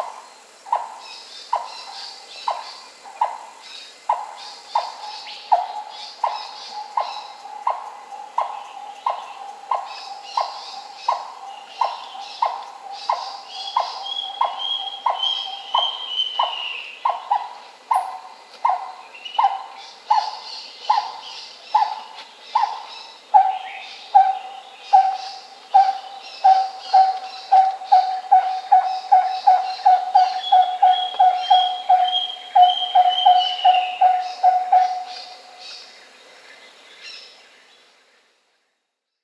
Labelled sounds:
Red-throated Barbet (Psilopogon mystacophanos)
- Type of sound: call